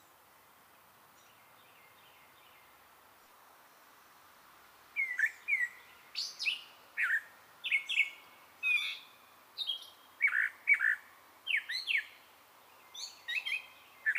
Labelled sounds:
Brown Thrasher (Toxostoma rufum)
- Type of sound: song